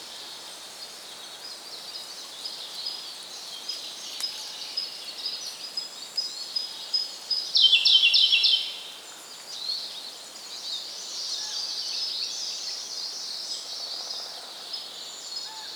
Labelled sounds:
Common Chiffchaff (Phylloscopus collybita)
- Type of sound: song